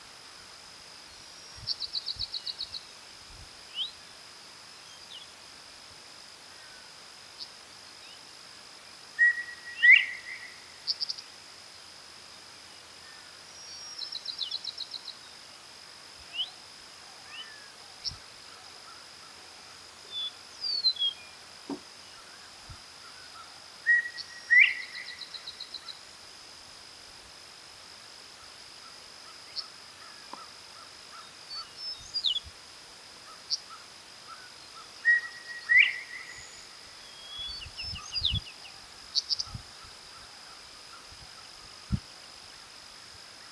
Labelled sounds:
Northern Bobwhite (Colinus virginianus)
- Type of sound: song